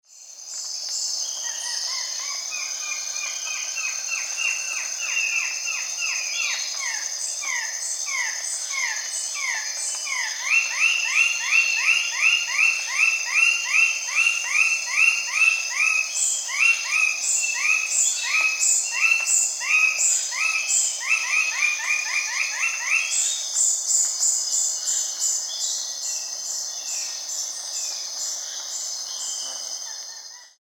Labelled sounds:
Lemon-spectacled Tanager (Chlorothraupis olivacea)
- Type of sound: dawn song
- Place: Esmeraldas: Awacachi Biological Corridor, Río Bogotá area, Ecuador
- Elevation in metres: 100